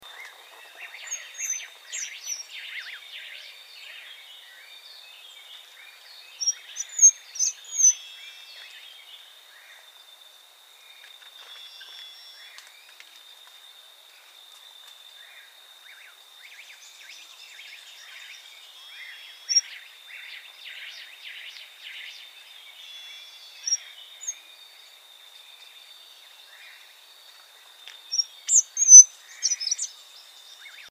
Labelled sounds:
Bluish Flowerpiercer (Diglossa caerulescens)
- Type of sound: song?
- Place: Abra Maruncunca, Puno, Peru
- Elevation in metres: 2050
- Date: 2009-11-09 07:00